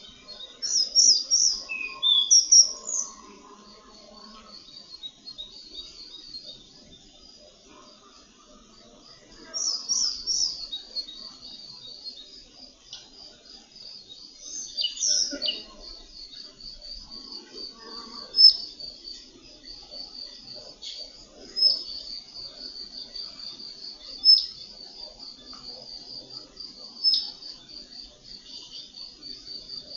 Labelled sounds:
Collared Flycatcher (Ficedula albicollis)